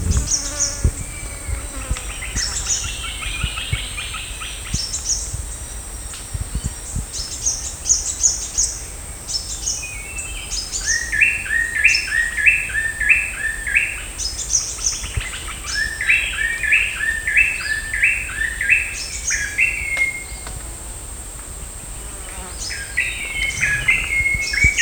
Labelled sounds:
Van Hasselt's Sunbird (Leptocoma brasiliana)
- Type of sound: song
- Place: Beaufort, Bahagian Pedalaman, Sabah, Malaysia
- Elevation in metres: 20
- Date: 2018-09-08 08:30